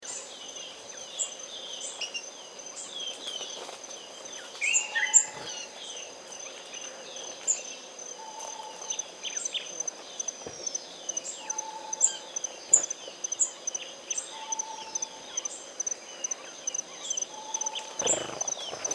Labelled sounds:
Southern Boubou (Laniarius ferrugineus)
- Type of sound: call
- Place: Kurisa Moya, Tzaneen, Limpopo, South Africa
- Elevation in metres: 1500
- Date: 2019-01-15 08:00